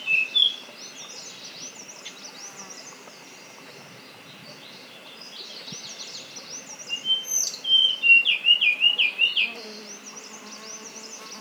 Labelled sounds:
Chinese Blue Flycatcher (Cyornis glaucicomans)
- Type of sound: song